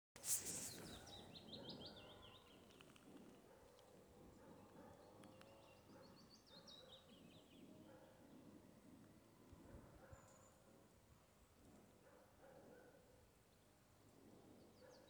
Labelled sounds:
Willow Warbler (Phylloscopus trochilus)
- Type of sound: song
- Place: Mottalciata (near Canton Vittore), Provincia di Biella, Piemonte, Italy
- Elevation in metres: 280
- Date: 2022-04-14 15:34